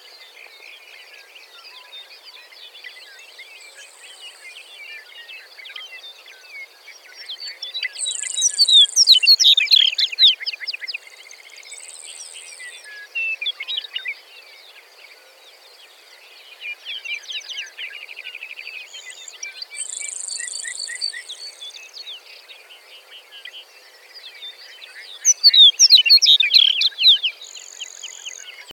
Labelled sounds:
Chestnut-collared Longspur (Calcarius ornatus)
- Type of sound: song